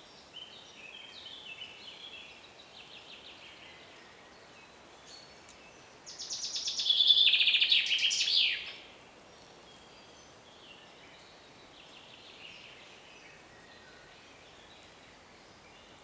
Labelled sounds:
Common Chaffinch (Fringilla coelebs)
- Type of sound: song